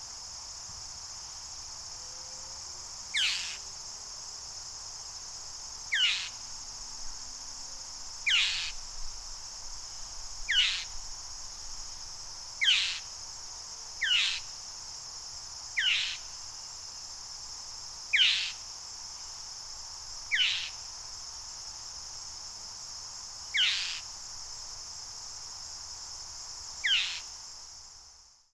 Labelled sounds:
Northern Mockingbird (Mimus polyglottos)
- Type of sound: alarm call